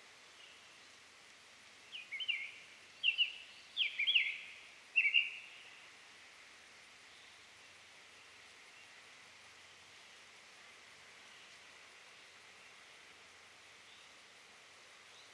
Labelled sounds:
Summer Tanager (Piranga rubra)
- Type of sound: song